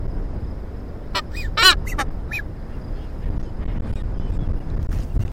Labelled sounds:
Masked Booby (Sula dactylatra)
- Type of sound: call
- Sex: female, male
- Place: Tromelin Island, France
- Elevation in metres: 10
- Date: 2013-05-18 16:00